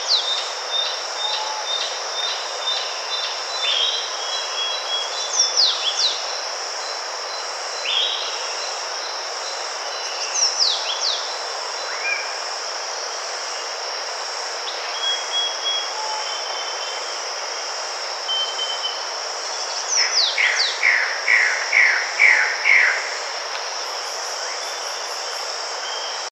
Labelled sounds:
Magnificent Bird-of-paradise (Diphyllodes magnificus)